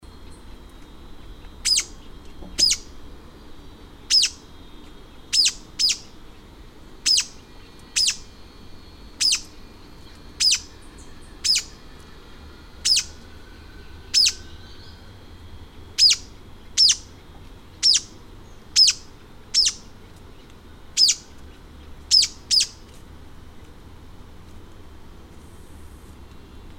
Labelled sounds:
Rufous-tailed Antbird (Drymophila genei)
- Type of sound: call
- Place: Itatiaia National Park. Agulhas Negras road, Brazil
- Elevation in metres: 1740
- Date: 2001-03-17 09:02
- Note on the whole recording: montane forest - two birds, 6m up in tree covered by vines and bamboo - Call B in our DVD-ROM - Birds of Brazil